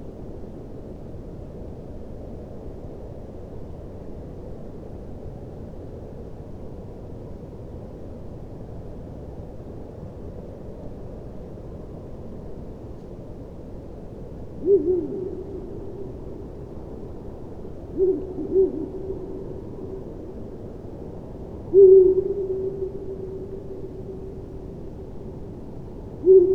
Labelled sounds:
Ural Owl (Strix uralensis)
- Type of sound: song